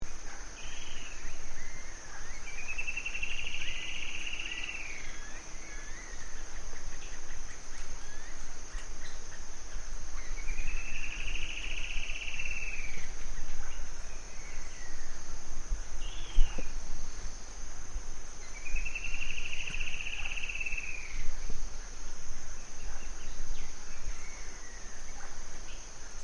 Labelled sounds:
Pygmy Antwren (Myrmotherula brachyura)
- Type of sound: song
- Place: Manu Learning Center, Madre de Dios, Peru
- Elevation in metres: 500
- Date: 2011-07-10 08:20